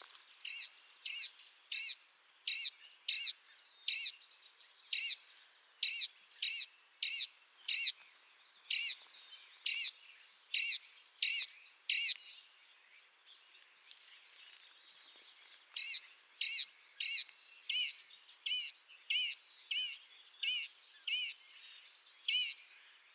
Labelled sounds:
Blue-grey Gnatcatcher (Polioptila caerulea)